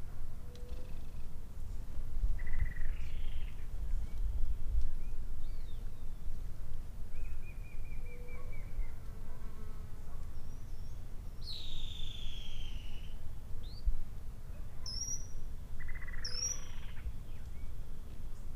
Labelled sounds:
Rusty-winged Antwren (Herpsilochmus frater)